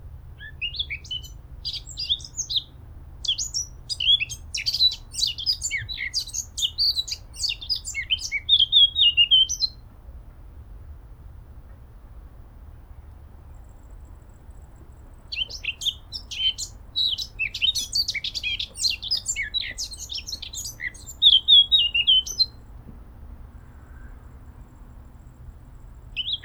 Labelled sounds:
Eurasian Blackcap (Sylvia atricapilla)
- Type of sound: song
- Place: Nago-torbole, Provincia di Trento, Trentino-Alto Adige, Italy
- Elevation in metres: 280
- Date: 2018-06-09 08:15